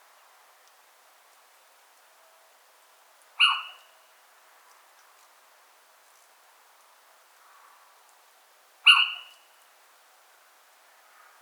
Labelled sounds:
Little Owl (Athene noctua)
- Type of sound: song